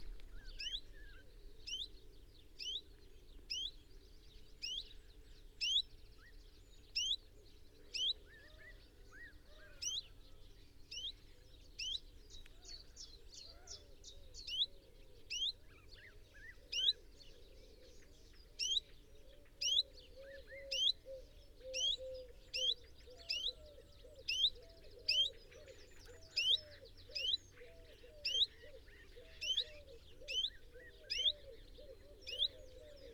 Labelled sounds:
Common Chiffchaff (Phylloscopus collybita)
- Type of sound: call, song
- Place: Ryedale District (near Helperthorpe), North Yorkshire, England, United Kingdom
- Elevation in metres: 80
- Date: 2016-07-15 05:51
- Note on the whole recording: Chiffchaff call ... not filtered ... parabolic ... recorded close to nest ... background noise